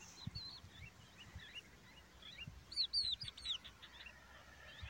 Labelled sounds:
Crested Lark (Galerida cristata)
- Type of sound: flight call
- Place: Gundinci, Općina Gundinci, Brod-Posavina County, Croatia
- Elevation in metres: 80
- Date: 2021-09-25 10:00